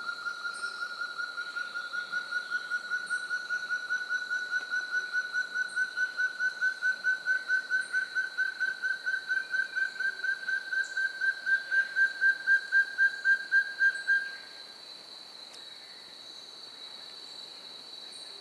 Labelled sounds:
Schwartz's Antthrush (Chamaeza turdina)
- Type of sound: song